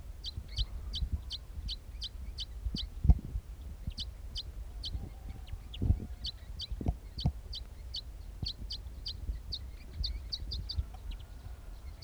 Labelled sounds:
Long-tailed Widowbird (Euplectes progne)
- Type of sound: call